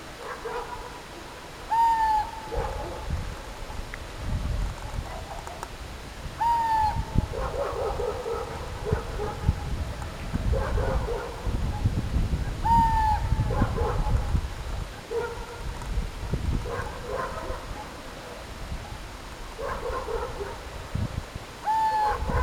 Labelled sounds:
Little Owl (Athene noctua)
- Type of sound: song